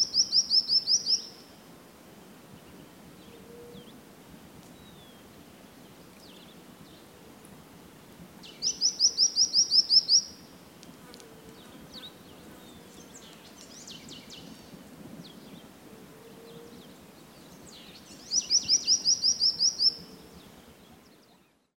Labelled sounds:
White-browed Gnatcatcher (Polioptila bilineata)
- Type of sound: song